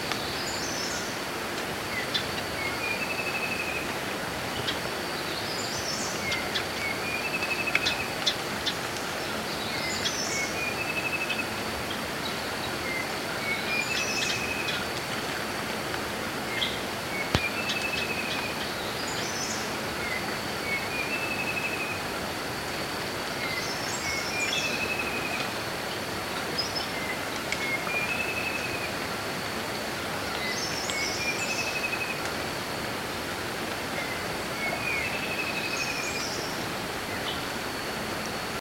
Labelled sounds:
Fan-tailed Cuckoo (Cacomantis flabelliformis)
- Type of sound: song